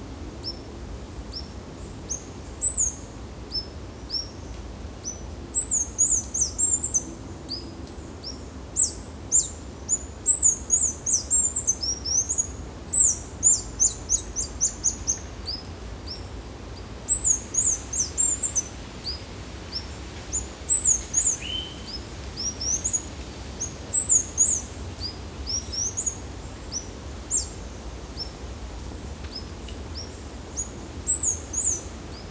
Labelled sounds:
Reddish Hermit (Phaethornis ruber)